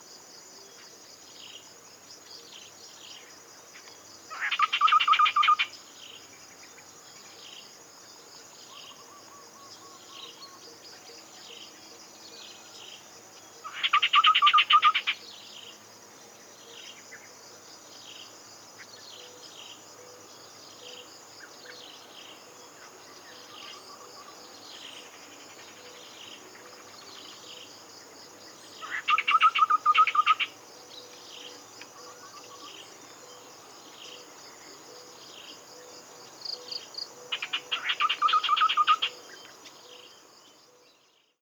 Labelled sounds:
Bold-striped Tit-Babbler (Mixornis bornensis)